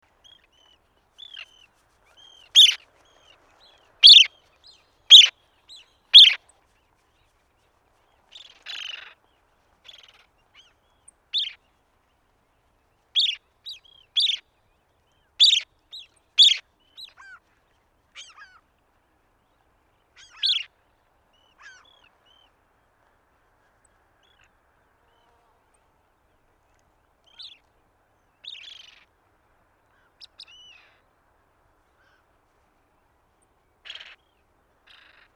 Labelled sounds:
Aleutian Tern (Onychoprion aleuticus)
- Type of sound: call
- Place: Kalsin Bay, Kodiak Island, Alaska, United States
- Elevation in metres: 0
- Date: 2013-06-16 10:30
- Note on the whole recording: calls from three or four birds flying over my head as I walked near a colony of the species that was located in a grassy area just off a gravel beach